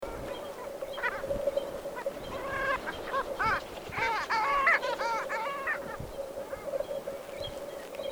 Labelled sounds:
Long-tailed Duck (Clangula hyemalis)
- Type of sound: flight call
- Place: Gaswell Road, Barrow, North Slope Borough, Alaska, United States
- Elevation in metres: 0
- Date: 2015-06-12 12:30